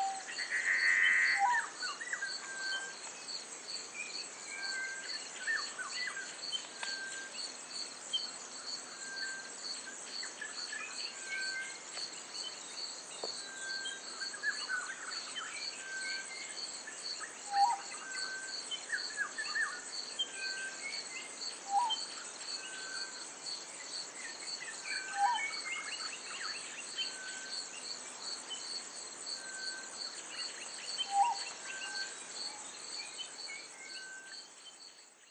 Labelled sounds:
Turati's Boubou (Laniarius turatii)
- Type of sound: song